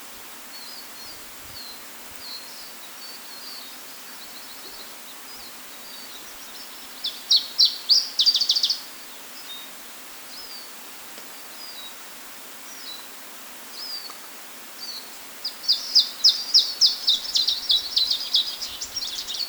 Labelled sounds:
Iberian Chiffchaff (Phylloscopus ibericus)
- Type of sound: song